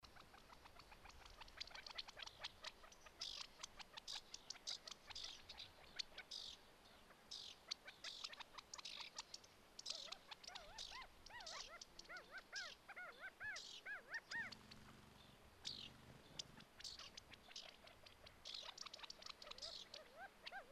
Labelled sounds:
California Quail (Callipepla californica)
- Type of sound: call, song
- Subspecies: plumbea
- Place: Meling Ranch, Sierra San Pedro Martir, Baja California, Mexico
- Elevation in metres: 600
- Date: 2010-09-23
- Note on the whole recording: covey vocalizations